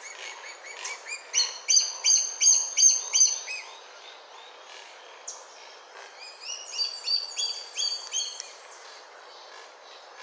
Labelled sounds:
Common Black Hawk (Buteogallus anthracinus)
- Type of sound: song